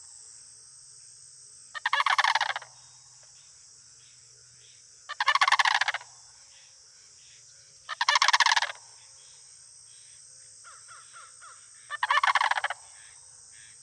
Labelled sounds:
Sandhill Crane (Antigone canadensis)
- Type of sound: call